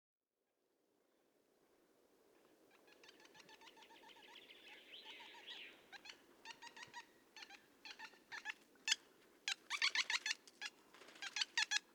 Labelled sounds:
Great Spotted Woodpecker (Dendrocopos major)
- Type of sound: call, drumming
- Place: Pinar Chio, Tenerife, Canarias, Spain
- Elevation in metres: 1500
- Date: 2016-12-27 08:33